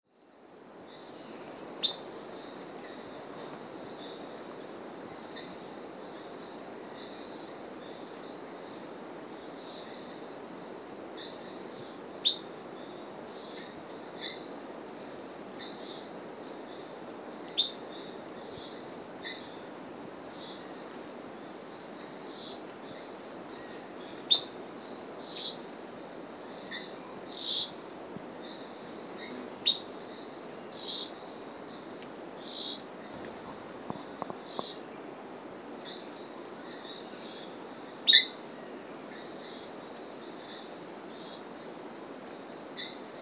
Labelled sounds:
Silver-beaked Tanager (Ramphocelus carbo)
- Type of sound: call
- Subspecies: carbo
- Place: ACM Riberas del Zamora, Limón Indanza, Morona Santiago, Ecuador
- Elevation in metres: 650
- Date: 2014-01-22 17:00